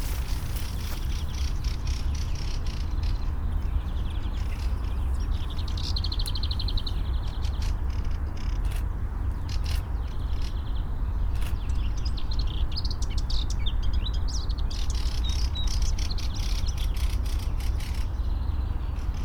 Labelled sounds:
Lesser Whitethroat (Curruca curruca)
- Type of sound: song